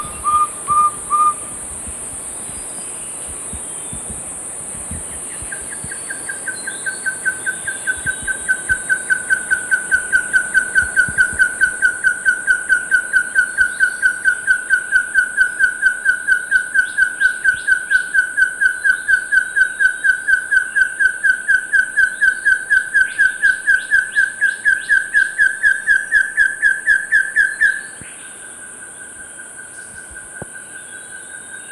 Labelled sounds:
Chestnut-bellied Partridge (Arborophila javanica)
- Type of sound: song
- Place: Gunung Gede National Park, Java, Indonesia
- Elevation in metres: 1500
- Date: 1996-04-03
- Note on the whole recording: At least 3 birds